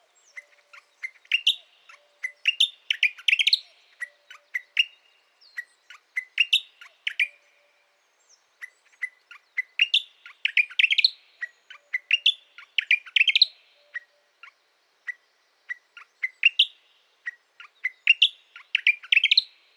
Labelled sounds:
Gray's Grasshopper Warbler (Helopsaltes fasciolatus)
- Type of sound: song
- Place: Bol'shaya Rechka, Irkutsky District, Irkutskaya oblast', Russian Federation
- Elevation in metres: 460
- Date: 2019-06-29 08:00